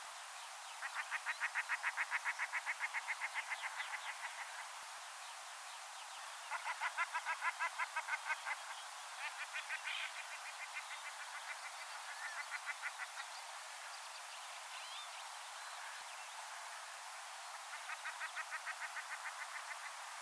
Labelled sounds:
Common Shelduck (Tadorna tadorna)
- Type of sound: flight call
- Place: La Brée-les-Bains, Charente-Maritime, Nouvelle-Aquitaine, France
- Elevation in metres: 0
- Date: 2021-03-03 12:30